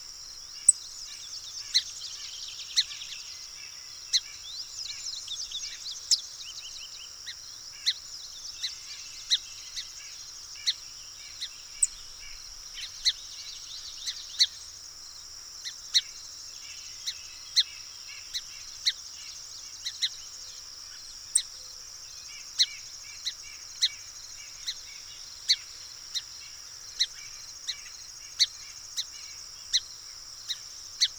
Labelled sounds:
Song Sparrow (Melospiza melodia)
- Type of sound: alarm call